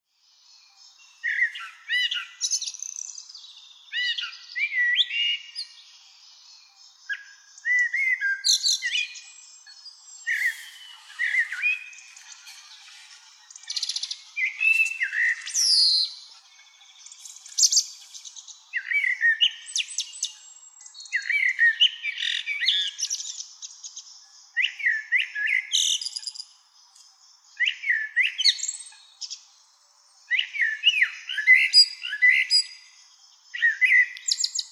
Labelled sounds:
Common Blackbird (Turdus merula)
- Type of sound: call, song
- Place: Fazantenbos eo, Clingendael, Wassenaar, ZH, Netherlands
- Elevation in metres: 0
- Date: 2014-02-28 18:45